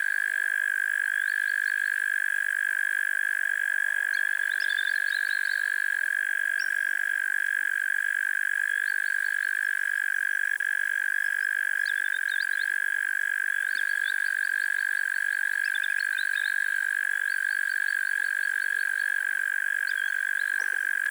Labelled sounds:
European mole cricket (Gryllotalpa gryllotalpa)
- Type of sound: song